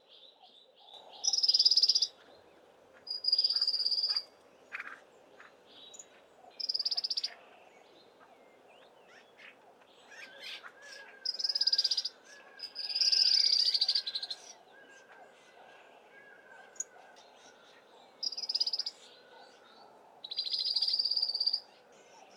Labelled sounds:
African Firefinch (Lagonosticta rubricata)
- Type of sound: song
- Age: adult
- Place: Makana Local Municipality (near Grahamstown), Western District, Eastern Cape, South Africa
- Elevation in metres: 440
- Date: 2021-04-24 09:00
- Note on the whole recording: Some birds seen singing from an Acacia tree in a wooded area near a stream in the early morning in autumn